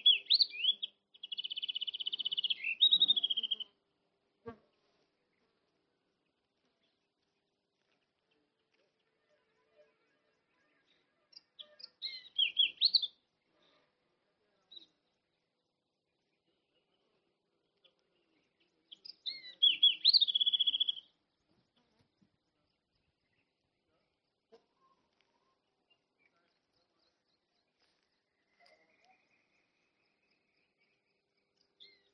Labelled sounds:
Yellow-eyed Babbler (Chrysomma sinense)